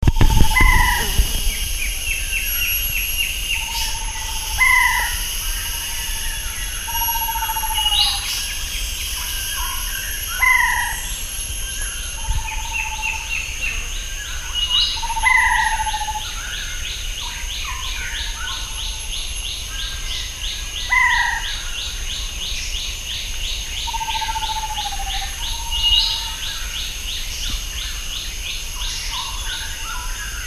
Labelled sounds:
Malayan Banded Pitta (Hydrornis irena)
- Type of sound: call
- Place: Taman Negara, Pahang, Malaysia
- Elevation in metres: 100
- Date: 2010-02-28